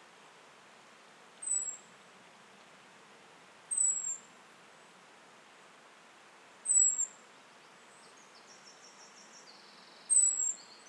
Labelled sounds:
European Robin (Erithacus rubecula)
- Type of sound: alarm call